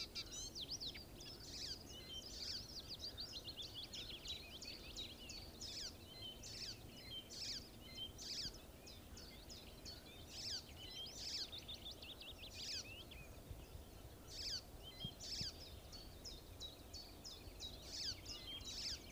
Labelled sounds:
Marsh Warbler (Acrocephalus palustris)
- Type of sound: song